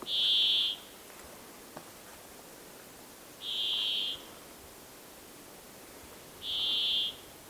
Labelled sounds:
Brambling (Fringilla montifringilla)
- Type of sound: song
- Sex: male
- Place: Kuusamo, Koillismaa, Northern Ostrobothnia, Finland
- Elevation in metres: 260
- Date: 2019-05-23 14:00
- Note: ME66+H5. +10dB, HP Filter 1000Hz -6dB